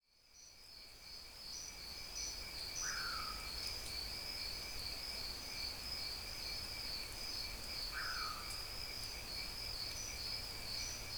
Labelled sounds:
Ocellated Poorwill (Nyctiphrynus ocellatus)
- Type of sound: song
- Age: adult
- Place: Cristalina, Goiás, Brazil
- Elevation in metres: 950
- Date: 2024-01-19 19:30